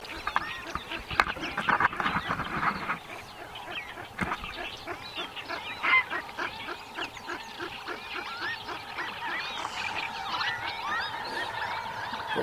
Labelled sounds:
Red-crested Pochard (Netta rufina)
- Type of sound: call
- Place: Dashinchilen, Bulgan, Mongolia
- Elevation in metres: 950
- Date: 2017-05-30 06:00